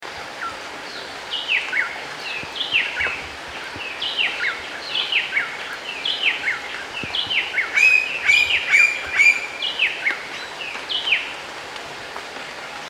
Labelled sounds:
Long-billed Wren (Cantorchilus longirostris)
- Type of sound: call
- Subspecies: longirostris
- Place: Caraguatatuba, Caraguatatuba, São Paulo, Brazil
- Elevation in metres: 40
- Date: 2020-06-16 07:00